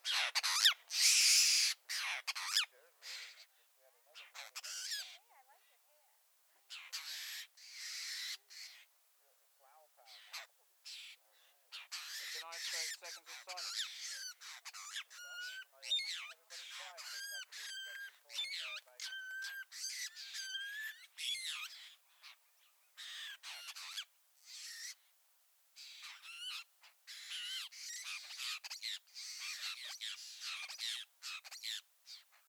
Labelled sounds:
Apostlebird (Struthidea cinerea)
- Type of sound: call